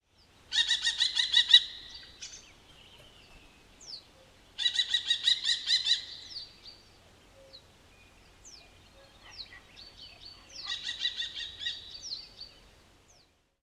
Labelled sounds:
Common Kestrel (Falco tinnunculus)
- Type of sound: call
- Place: Vithatten, Skellefteå, Västerbottens län, Sweden
- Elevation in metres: 320
- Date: 2019-05-20 18:00